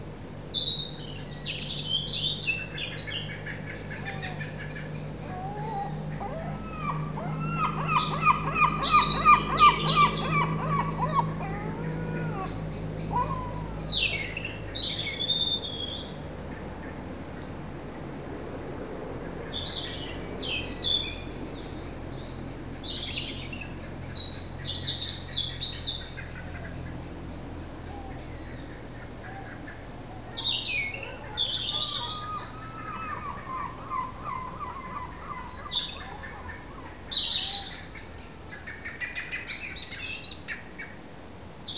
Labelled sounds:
Yellow-legged Gull (Larus michahellis)
- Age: adult
- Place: Terceira Island (near Serreta), Açores, Portugal
- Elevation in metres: 60
- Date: 2022-07-10 21:30